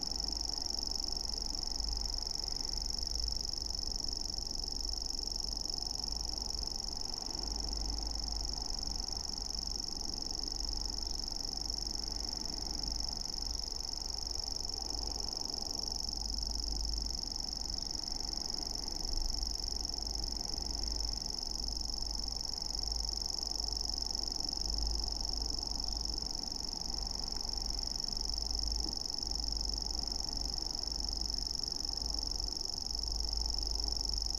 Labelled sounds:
Common Grasshopper Warbler (Locustella naevia)
- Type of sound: song